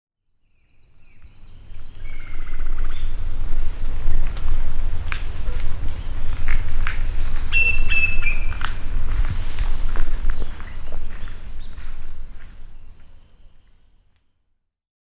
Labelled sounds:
Cinnamon Woodpecker (Celeus loricatus)
- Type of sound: song
- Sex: male
- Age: adult
- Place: Panama Rainforest Discovery Centre, Panama
- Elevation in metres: 70
- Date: 2016-10-29 09:40